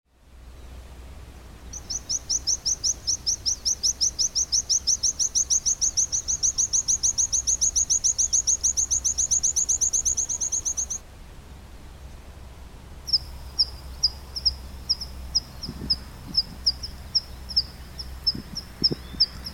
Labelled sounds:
Water Pipit (Anthus spinoletta)
- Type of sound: song
- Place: Lukomir, Bosnia Herzegovina
- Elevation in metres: 1500
- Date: 2018-05-12 14:30
- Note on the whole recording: Planinska trepteljka